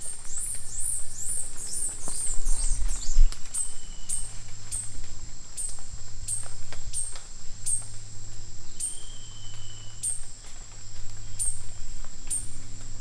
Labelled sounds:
Grey-headed Tanager (Eucometis penicillata)
- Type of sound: song
- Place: Pipeline Road, Soberania National Park, Panama
- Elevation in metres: 70
- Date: 2018-07-03 07:25